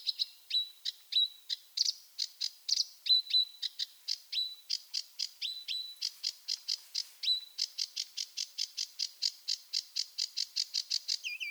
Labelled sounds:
Sedge Warbler (Acrocephalus schoenobaenus)
- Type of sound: song